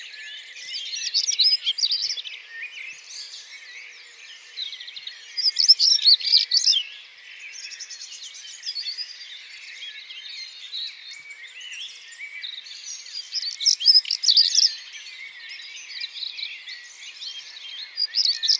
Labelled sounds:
European Stonechat (Saxicola rubicola)
- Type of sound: song
- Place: Saint-Nom-la-Bretèche, Yvelines, Île-de-France, France
- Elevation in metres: 120
- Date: 2020-05-10 06:30